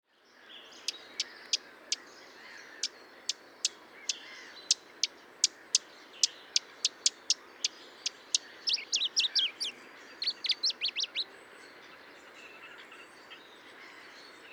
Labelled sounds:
Dusky Warbler (Phylloscopus fuscatus)
- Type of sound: call, song
- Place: Hornborgasjön, Västra Götaland, Sweden
- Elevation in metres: 120
- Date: 2020-04-07 07:45